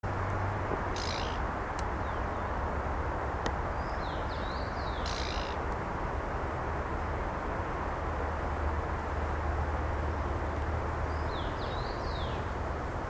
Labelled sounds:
Blyth's Reed Warbler (Acrocephalus dumetorum)
- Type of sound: alarm call
- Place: Botanicheskiy sad (near Cheboksary), Gorod Cheboksary, Chuvashia Republic, Russian Federation
- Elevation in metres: 180
- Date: 2019-06-26 07:00